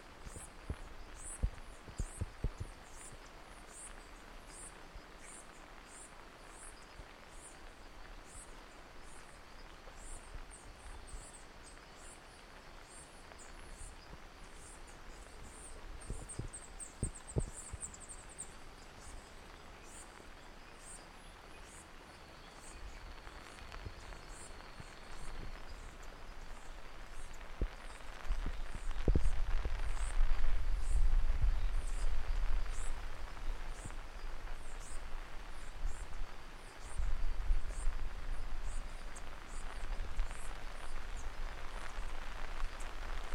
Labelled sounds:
Common Bush Tanager (Chlorospingus flavopectus)
- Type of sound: begging call, call
- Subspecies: phaeocephalus
- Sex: female, male
- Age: adult, juvenile
- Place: Moromoro (Cab. en el Vado) (near Moromoro), Piñas, El Oro, Ecuador
- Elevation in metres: 950
- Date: 2017-02-26 17:00